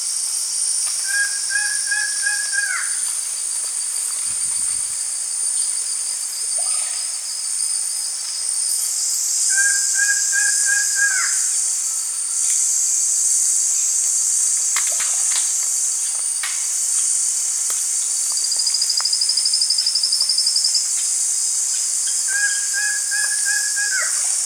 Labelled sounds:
Plain-winged Antshrike (Thamnophilus schistaceus)
- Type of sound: song
- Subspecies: capitalis
- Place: Sani lodge, Napo, Ecuador
- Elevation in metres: 220
- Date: 2012-03-31 16:50